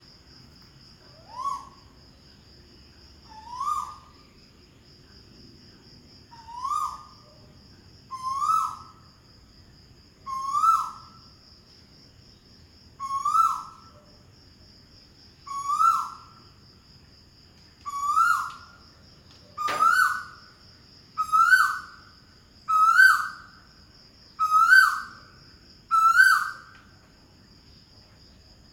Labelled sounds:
Asian Koel (Eudynamys scolopaceus)
- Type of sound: call
- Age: adult
- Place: Port Dickson, Negeri Sembilan, Malaysia
- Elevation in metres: 30
- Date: 2019-01-11 06:50